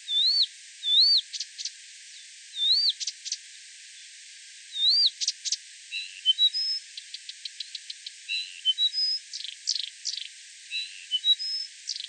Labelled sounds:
Blyth's Reed Warbler (Acrocephalus dumetorum)